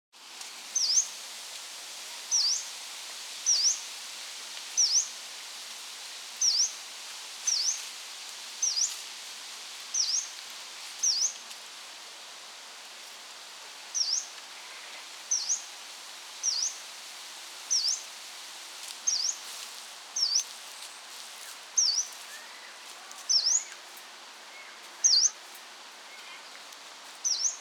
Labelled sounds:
Yellow-browed Warbler (Phylloscopus inornatus)
- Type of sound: call
- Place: Stockholm, Stockholm Municipality, Stockholms län, Sweden
- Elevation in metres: 50
- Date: 2021-09-27 15:15